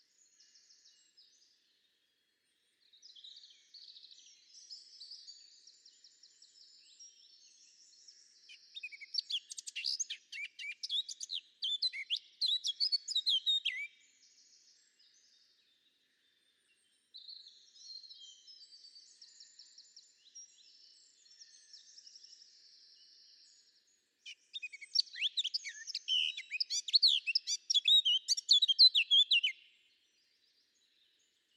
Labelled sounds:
Eurasian Blackcap (Sylvia atricapilla)